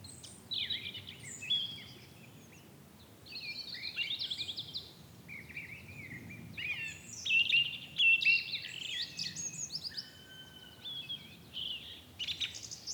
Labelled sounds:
Song Thrush (Turdus philomelos)
- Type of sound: song